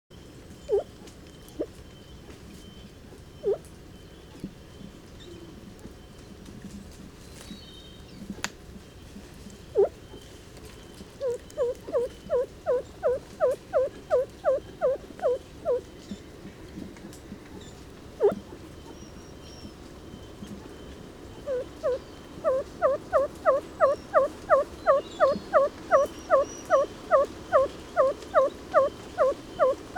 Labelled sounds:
Mikado Pheasant (Syrmaticus mikado)
- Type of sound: call
- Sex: male
- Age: adult
- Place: Taiwan, Taichung City
- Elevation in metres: 2500
- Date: 2019-03-30 08:07
- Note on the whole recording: Tascam DR100 MKIII + Telinga Stereo PRO 8 + 22" paralobe